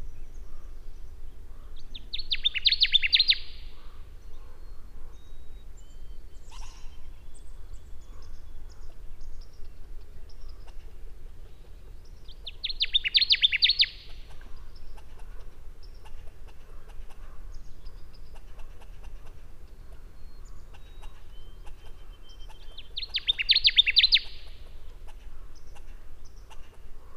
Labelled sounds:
Connecticut Warbler (Oporornis agilis)
- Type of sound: song